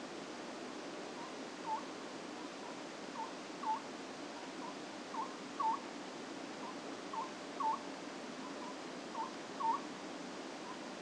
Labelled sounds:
Oriental Scops Owl (Otus sunia)
- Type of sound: nocturnal flight call, song
- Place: 浙江, China
- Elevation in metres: 70
- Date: 2024-04-14 21:27
- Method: in net